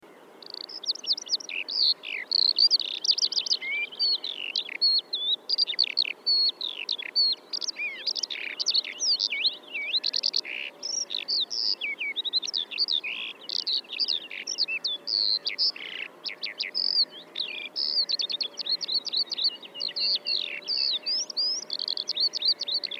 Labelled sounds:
Eurasian Skylark (Alauda arvensis)
- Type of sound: song of a perched bird
- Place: Aekingerzand/Kale Duinen, NP Drents-Friese Wold, prov. of Drente, Netherlands
- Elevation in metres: 50
- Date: 2008-04-30 07:18
- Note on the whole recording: Bird not seen, high-pass filtered at 300 Hz